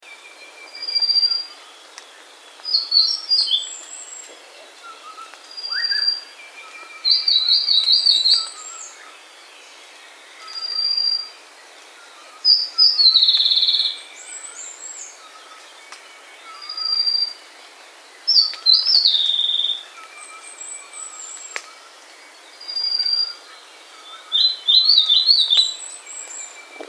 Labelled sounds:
White-spectacled Warbler (Phylloscopus intermedius)
- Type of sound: song
- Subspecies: intermedius
- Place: Emei Feng summit, China
- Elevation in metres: 1500
- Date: 2019-05-22 08:00